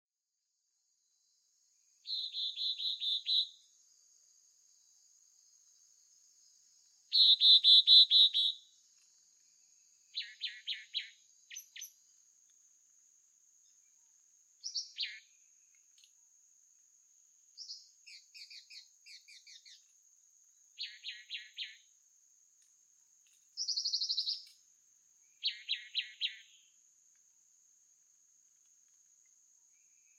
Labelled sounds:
Mangrove Vireo (Vireo pallens)
- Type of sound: call, song
- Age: adult
- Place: Santa Fe, Tapachula, Chiapas, Mexico
- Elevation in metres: 10
- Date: 2013-08-03 17:00
- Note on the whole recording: With some other songs